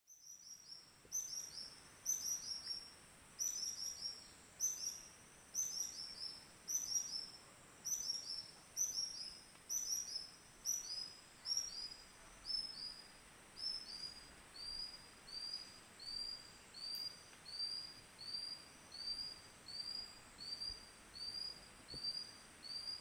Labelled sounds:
Common Sandpiper (Actitis hypoleucos)
- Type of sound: call
- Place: South Andaman, Andaman and Nicobar Islands, India
- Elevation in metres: 10
- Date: 2016-10-24 13:30
- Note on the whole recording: Two cuts of bird in muddy creek by beach responding to playback of its own call